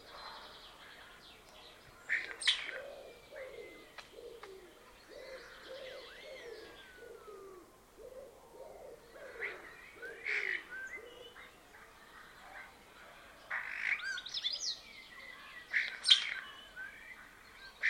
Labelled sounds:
Common Starling (Sturnus vulgaris)
- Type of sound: song